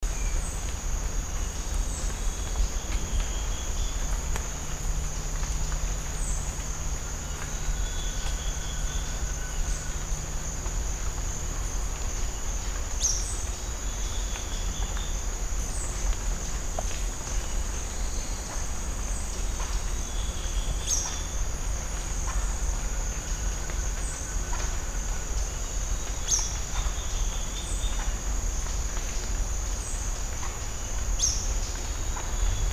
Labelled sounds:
Rufous-browed Tyrannulet (Phylloscartes superciliaris)
- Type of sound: call
- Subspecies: superciliaris
- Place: Los Lagos, Alajuela. Costa Rica, Costa Rica
- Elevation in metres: 800
- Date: 2011-05-09 09:23